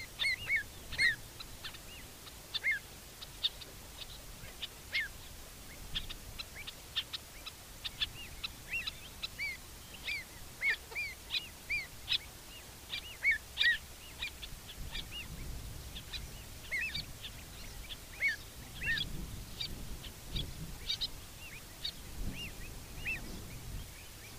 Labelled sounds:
Little Tern (Sternula albifrons)